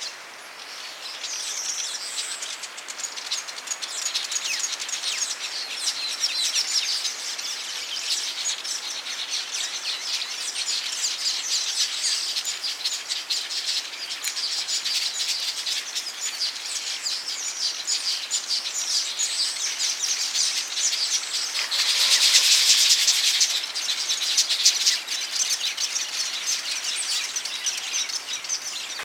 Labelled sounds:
Eastern Golden Weaver (Ploceus subaureus)
- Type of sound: call, song
- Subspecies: subaureus
- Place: Bonamanzi Game Park, KwaZulu-Natal, South Africa
- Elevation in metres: 70
- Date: 2019-11-07 14:39
- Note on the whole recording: A large colony in a reed bed that included a few Southern Masked Weavers, but these were not calling very much